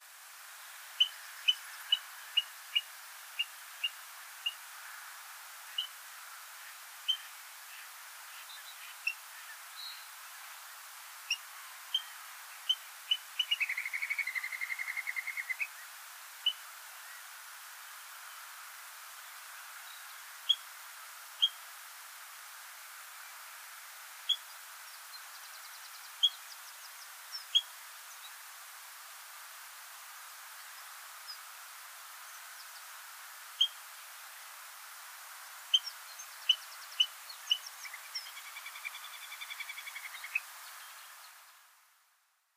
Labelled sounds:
Little Grebe (Tachybaptus ruficollis)
- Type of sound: call, song
- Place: Cotswold District (near South Cerney), Gloucestershire, England, United Kingdom
- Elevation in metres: 90
- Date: 2015-03-10 17:30